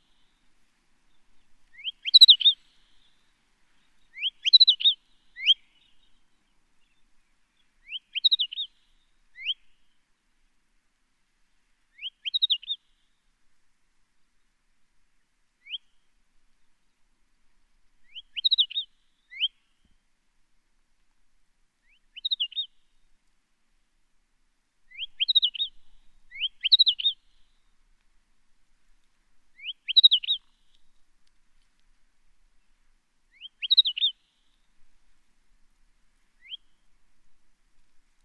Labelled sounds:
Rufous Fieldwren (Calamanthus campestris)
- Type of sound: song